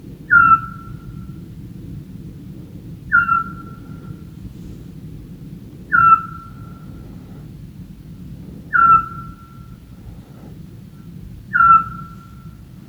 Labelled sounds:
Eurasian Scops Owl (Otus scops)
- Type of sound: song
- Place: Weilheim-Schongau (near Bernried am Starnberger See), Oberbayern, Bayern, Germany
- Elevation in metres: 600
- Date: 2023-06-13 23:54
- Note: - volume was raised, no futher modification - in the threes above the elementary school yard - could be heared almost every night from June 8 to June 16 at the same location - could be heard from a distance of > 1 km